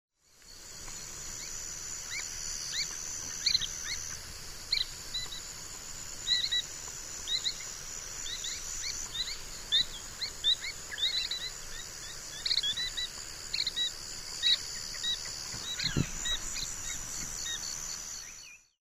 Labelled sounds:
Madagascar Flufftail (Sarothrura insularis)
- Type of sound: call
- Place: Bemanevika, Mahajanga, Madagascar
- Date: 2012-10-06 17:00